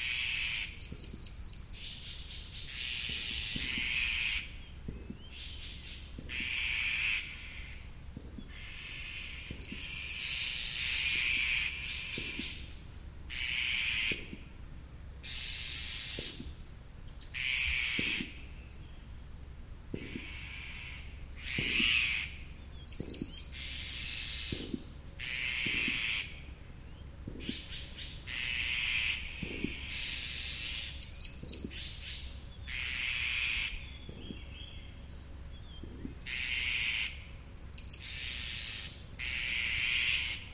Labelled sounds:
Azure-winged Magpie (Cyanopica cyanus)
- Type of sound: alarm call